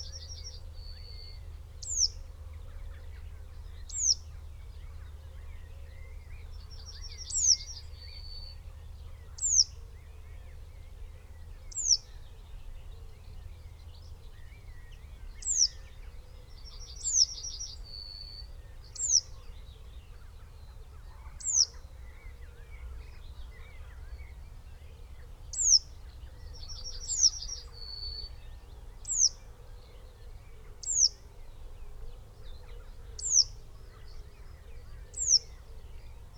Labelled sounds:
Western Yellow Wagtail (Motacilla flava)